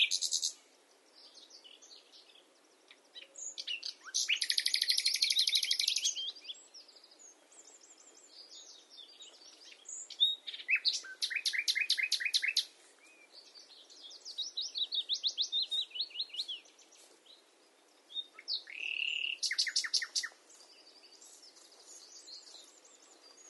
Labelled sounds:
Common Nightingale (Luscinia megarhynchos)
- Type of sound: song